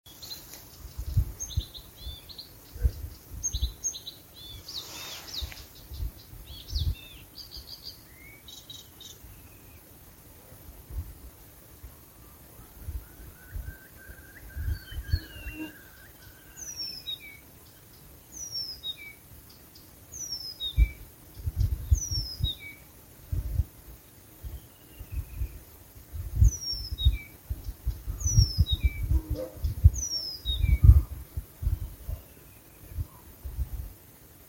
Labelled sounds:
Blyth's Reed Warbler (Acrocephalus dumetorum)
- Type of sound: song
- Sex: male
- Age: adult
- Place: Venjan, Mora Municipality, Dalarnas län, Sweden
- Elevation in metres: 280
- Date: 2021-06-11 00:38
- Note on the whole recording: Habitat: Large and wet ditch between two smaller lakes i agricultural area with some trees but mostly lower vegetation types